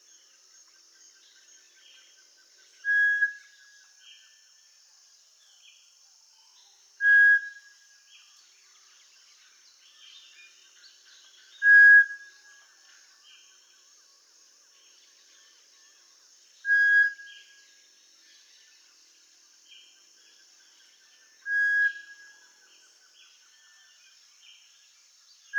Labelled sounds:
Cinereous Tinamou (Crypturellus cinereus)
- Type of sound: song